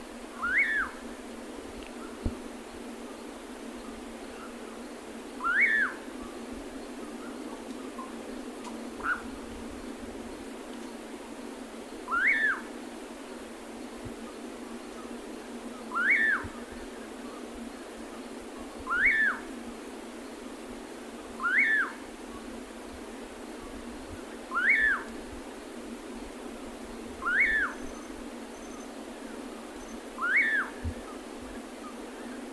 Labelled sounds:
Pauraque (Nyctidromus albicollis)
- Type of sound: song